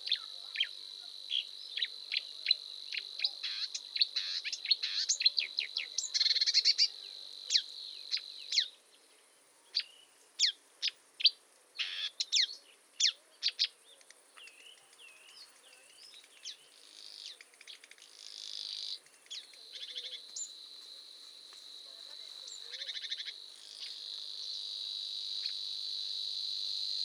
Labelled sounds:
Marsh Warbler (Acrocephalus palustris)